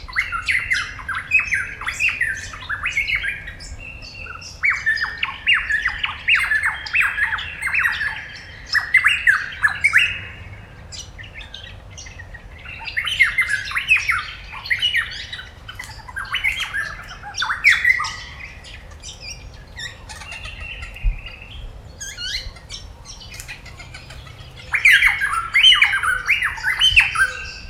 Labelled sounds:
Varied Honeyeater (Gavicalis versicolor)
- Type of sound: song
- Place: Cairns Esplanade Coconut Grove (near Cairns North), Cairns Regional, Queensland, Australia
- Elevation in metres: 0
- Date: 2022-11-13 07:30